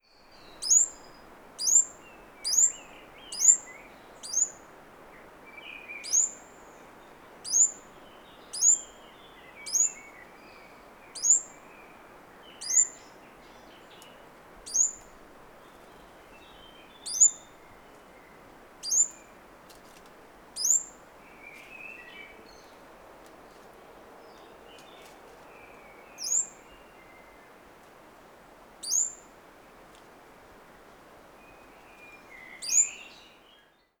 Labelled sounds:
Madeira Firecrest (Regulus madeirensis)
- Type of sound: alarm call
- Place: Madeira, Madeira, Portugal
- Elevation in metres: 550
- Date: 2016-05-02 18:05